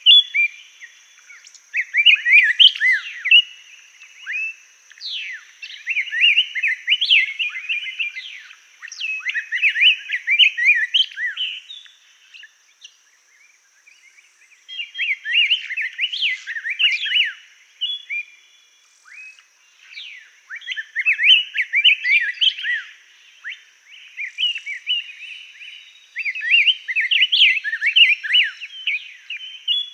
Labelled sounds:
Yellow Grosbeak (Pheucticus chrysopeplus)
- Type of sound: song